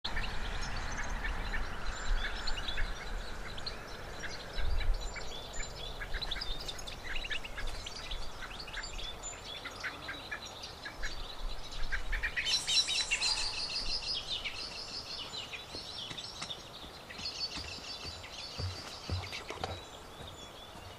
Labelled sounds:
Common Blackbird (Turdus merula)
- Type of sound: alarm call
- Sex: female
- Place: refugio de la serpiente, estepa, Sevilla, Andalucía, Spain
- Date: 2015-02-23
- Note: Alarm in presence of a cat. Mountains with forest of Pinus Alepensis with bush of Chamaerops Humilis, Timus Mastichina, Tymbra Capitata and another species. Alarma a causa de un gato. Bosque montañoso de pino carrasco con matorral sobre todo de palmito, algo poco común, y también almoraduz, tomillo salsero y otras especies ligadas a sustrato calizo